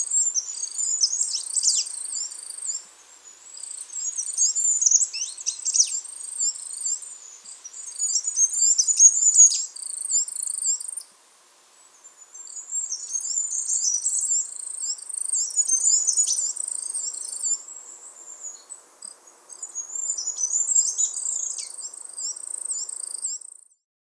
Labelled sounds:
Goldcrest (Regulus regulus)